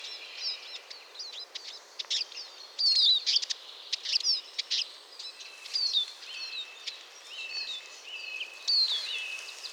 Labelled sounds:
Eurasian Siskin (Spinus spinus)
- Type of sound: flight call
- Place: Moisson, Yvelines, Île-de-France, France
- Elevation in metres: 30
- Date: 2020-03-14 07:30